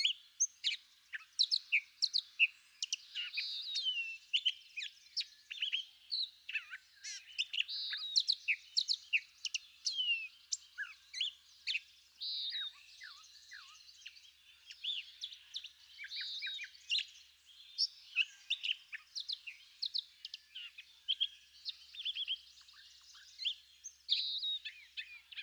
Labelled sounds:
Ocellated Thrasher (Toxostoma ocellatum)